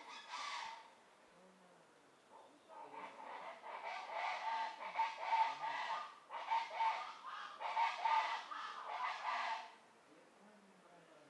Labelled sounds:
Rufous-headed Chachalaca (Ortalis erythroptera)
- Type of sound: song